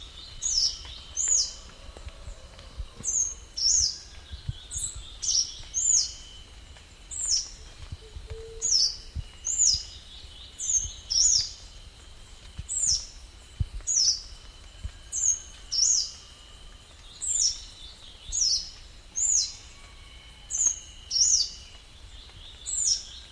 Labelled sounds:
White-naped Brushfinch (Atlapetes albinucha)
- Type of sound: song
- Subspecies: gutturalis
- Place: Bitaco, Valle, Colombia
- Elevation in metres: 1900
- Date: 2003-08-01 5:55